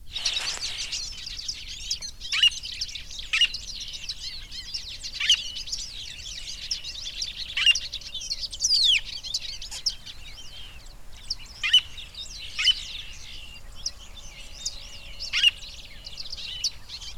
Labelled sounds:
Yellow-rumped Marshbird (Pseudoleistes guirahuro)
- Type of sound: call, song
- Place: Aparados da Serra, Rio Grande do Sul, Brazil
- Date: 2005-08-04 06:30
- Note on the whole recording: ID certainty 100%. (Archiv. tape 380 side A track 4 seq. B)